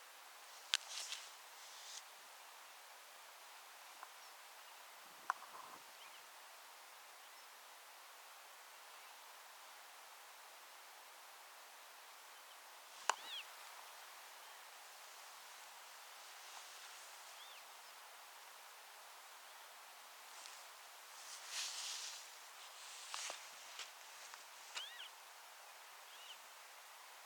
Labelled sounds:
Western Marsh Harrier (Circus aeruginosus)